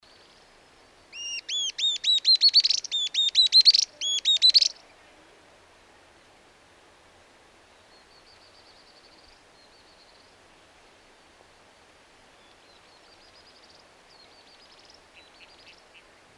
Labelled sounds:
Itatiaia Spinetail (Asthenes moreirae)
- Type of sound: song
- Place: Agulhas Negras (Puesto de Avanzada), Planalto, PN Itatiaia, Rio de Janeiro, Brazil
- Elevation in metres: 2480
- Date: 2009-09-25 17:30
- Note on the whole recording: An adult singing on top of one clump of Chusquea sp. Spontaneous song